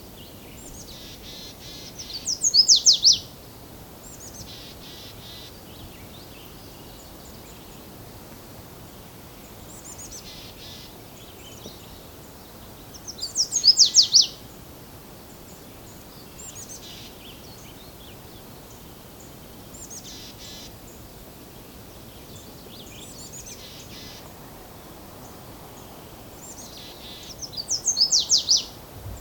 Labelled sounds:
Red-faced Warbler (Cardellina rubrifrons)
- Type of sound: song
- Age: adult
- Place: E. Mount Bigelow Rd, Pima County, Arizona, United States
- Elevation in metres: 2500
- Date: 2020-04-20 08:08
- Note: Normalized. Adult singing at mid-level (just above eye-level) in mixed pine/spruce forest. Interacting with another, non-singing, individual - I presume this singer is the male. RFWAs in this locale are recent arrivals and appear to be in fresh plumage